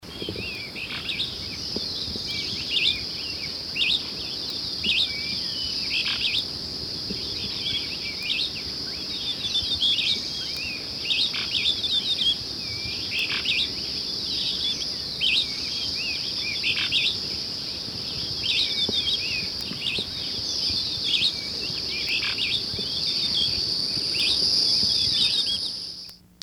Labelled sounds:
White-crested Elaenia (Elaenia albiceps)
- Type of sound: dawn song
- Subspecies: griseigularis
- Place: Loja: 2 km E Cariamanga, Ecuador
- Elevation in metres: 2300
- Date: 1991-04-08 06:00